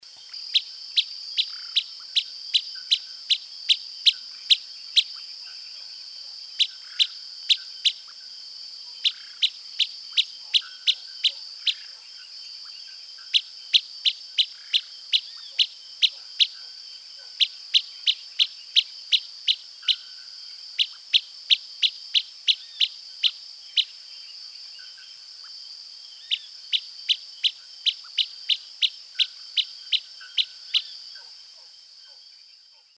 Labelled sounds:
Tropical Pewee (Contopus cinereus)
- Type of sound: call
- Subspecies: cinereus
- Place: Reserva Volta Velha, Itapoá, SC, Brazil
- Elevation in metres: 10
- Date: 2002-08-29 13:22
- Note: Same bird as in XC81521. Natural